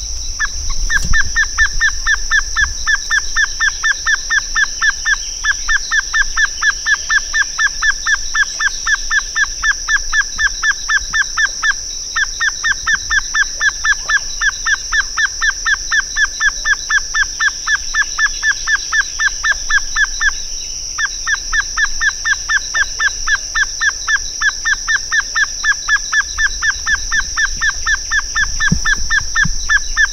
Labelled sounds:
Madagascar Flufftail (Sarothrura insularis)
- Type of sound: song